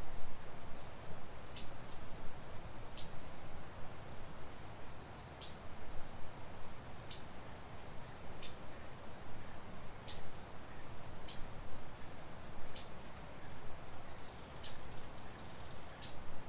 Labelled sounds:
Northern Waterthrush (Parkesia noveboracensis)
- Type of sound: call